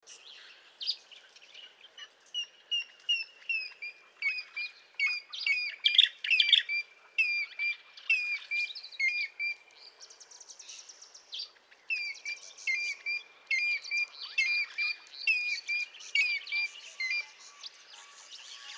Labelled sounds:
African Grey Hornbill (Lophoceros nasutus)
- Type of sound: song
- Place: Fatick, Fatick, Senegal
- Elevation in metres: 0
- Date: 2007-01-31 07:30